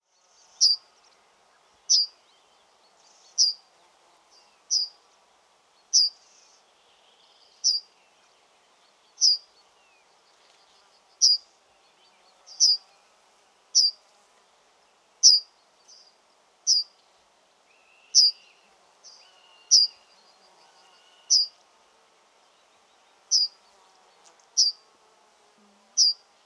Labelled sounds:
Yellowhammer (Emberiza citrinella)
- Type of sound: alarm call
- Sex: female
- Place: Mélagues, Aveyron, Occitanie, France
- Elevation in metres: 900
- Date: 2020-07-19 07:22
- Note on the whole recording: Same bird as XC579465 and XC579466. High-pass filtered (1500Hz, 6dB)